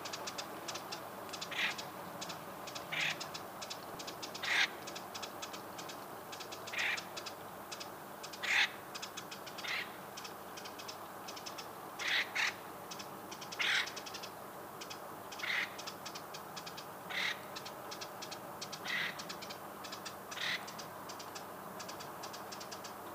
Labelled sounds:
Acorn Woodpecker (Melanerpes formicivorus)
- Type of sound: call